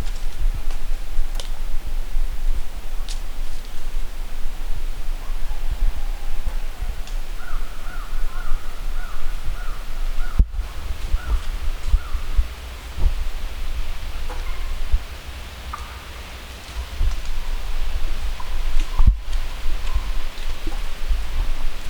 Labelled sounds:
Wild Turkey (Meleagris gallopavo)
- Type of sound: call